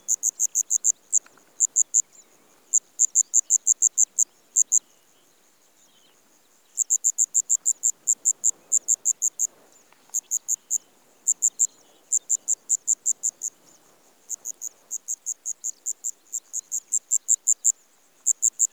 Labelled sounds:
Eumodicogryllus theryi
- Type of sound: calling song
- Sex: male
- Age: adult
- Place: (Andalucia), Doñana National park, salt marshes S Choza de Huerta Tejada, 2014-05-13 loc.3, Spain
- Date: 2014-05-13 19:47